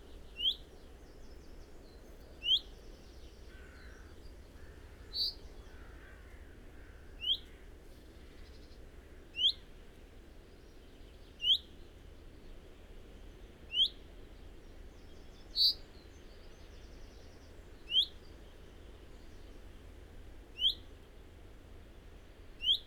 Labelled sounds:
Common Chaffinch (Fringilla coelebs)
- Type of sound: call